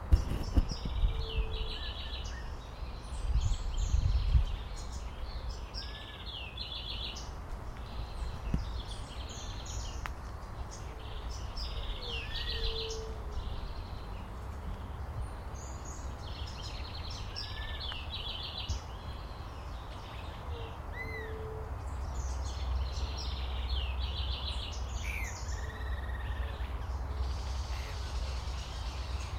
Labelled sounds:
Swainson's Flycatcher (Myiarchus swainsoni)
- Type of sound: song
- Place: Reserva Ecológica Ciudad Universitaria - Costanera Norte, Argentina
- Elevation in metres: 10
- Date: 2017-11-01 08:00